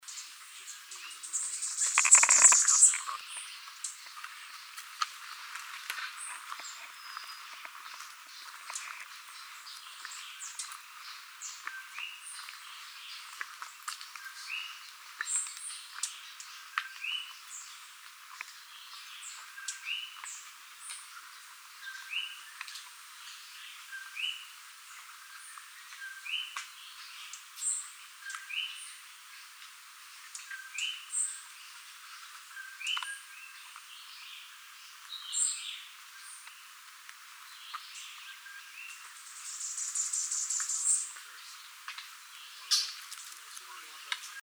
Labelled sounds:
Elfin Woods Warbler (Setophaga angelae)
- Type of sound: song
- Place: Maricao Forest, Puerto Rico
- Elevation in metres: 770
- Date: 2009-04-01 11:10
- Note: Two song duets in response to playback